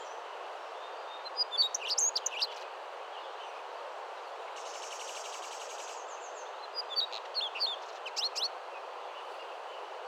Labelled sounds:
Daurian Redstart (Phoenicurus auroreus)
- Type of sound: song
- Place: Kabansky District, Buryatiya Republits, Russian Federation
- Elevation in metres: 900
- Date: 2019-06-06 05:30